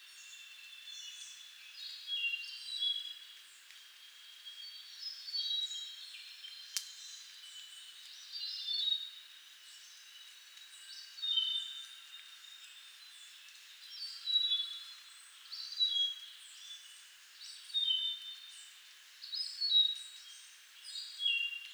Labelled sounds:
Russet Nightingale-Thrush (Catharus occidentalis)
- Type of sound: song